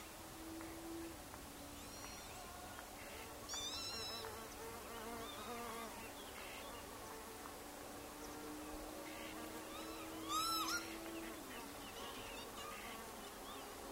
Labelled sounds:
Northern Lapwing (Vanellus vanellus)
- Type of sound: call